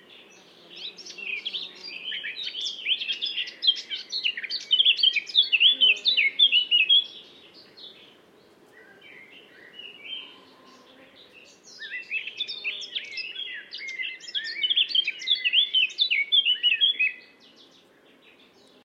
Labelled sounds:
Eurasian Blackcap (Sylvia atricapilla)
- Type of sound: song